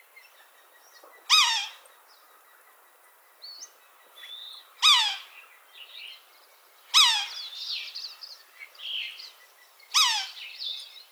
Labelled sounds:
Red-naped Sapsucker (Sphyrapicus nuchalis)
- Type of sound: alarm call
- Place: Mary Anne Creek Road, Okanogan County, Washington, United States
- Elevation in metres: 1200
- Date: 2016-07-03 11:30
- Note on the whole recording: Calls from an individual near a nest with young. Habitat - mixed coniferous/evergreen forest